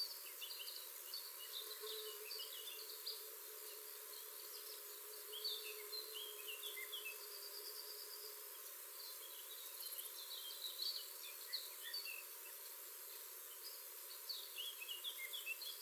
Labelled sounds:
Eurasian Blackcap (Sylvia atricapilla)
- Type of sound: song